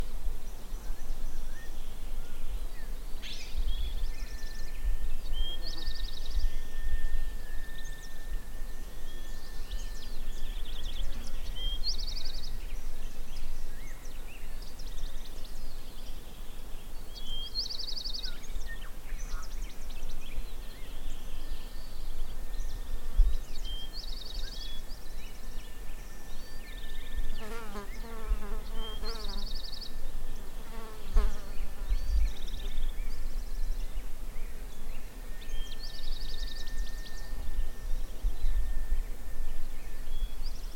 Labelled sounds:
Bewick's Wren (Thryomanes bewickii)
- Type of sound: song
- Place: Oaxaca, Teotitlan de Valle, Mexico
- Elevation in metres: 1800
- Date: 2007-05-29 10:45